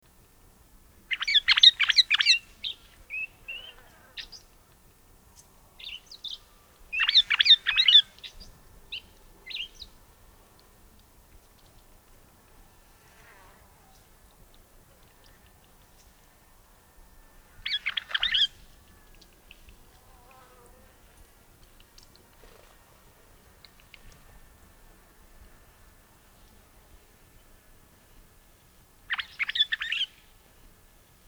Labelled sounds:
Dodson's Bulbul (Pycnonotus dodsoni)
- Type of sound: song
- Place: Negele - Filtu Road, 32 km east of Negele, Ethiopia
- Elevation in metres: 1200
- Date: 2015-01-04 13:30
- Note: very quiet song (or calls?) from a bird perched low, and given in response to playback of Pearl-spotted Owlet. Habitat was the interface between dense thornscrub and agricultural fields